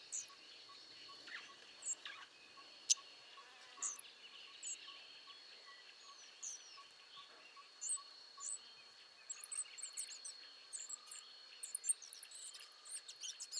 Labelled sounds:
Mediterranean Flycatcher (Muscicapa tyrrhenica)
- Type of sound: call, song
- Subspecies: tyrrhenica
- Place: Mendjah Mvouni, Mbam-et-Kim, Centre, Cameroon
- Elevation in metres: 750
- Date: 2021-03-31 10:30